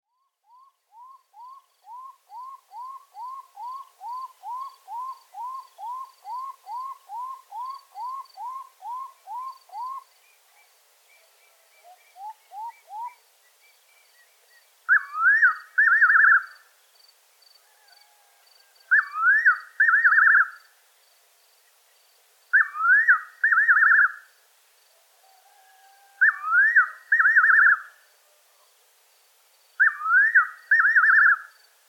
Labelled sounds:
Fiery-necked Nightjar (Caprimulgus pectoralis)
- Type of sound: call
- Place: City of Matlosana (near Klerksdorp), Southern DC, North West, South Africa
- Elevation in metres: 1400
- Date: 2021-03-02 05:00
- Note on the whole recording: Bird calling in the early morning darkness. Rocky hillside with thorn trees